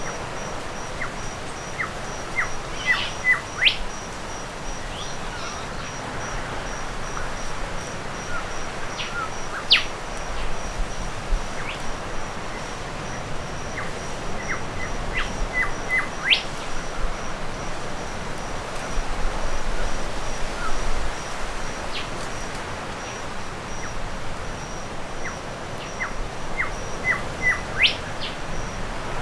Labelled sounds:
Mangrove Golden Whistler (Pachycephala melanura)
- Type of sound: song
- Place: Papua New Guinea Butchart Island, Engineer Group, Milne Bay Province, Papua New Guinea
- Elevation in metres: 15
- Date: 2009-10-10 10:00